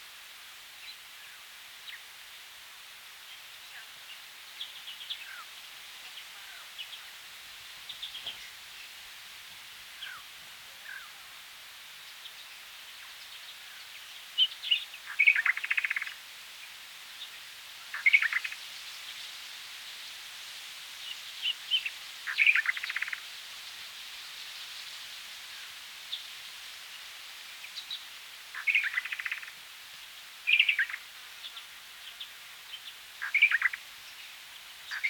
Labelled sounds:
Fuscous Honeyeater (Ptilotula fusca)
- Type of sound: song